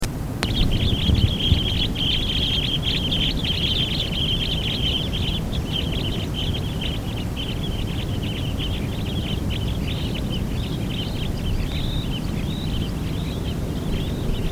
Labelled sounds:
Parrot Crossbill (Loxia pytyopsittacus)
- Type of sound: song
- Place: Bloemendaal, Bloemendaal, Noord-Holland, Netherlands
- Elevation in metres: 10
- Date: 1991-03-02 10:00
- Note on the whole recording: Community singing during the 1990/1991 influx in The Netherlands